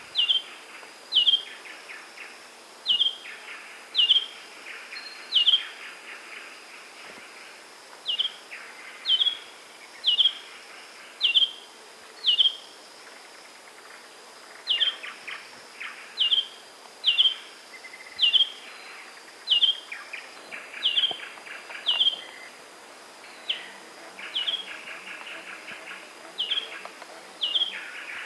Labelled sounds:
Guianan Tyrannulet (Zimmerius acer)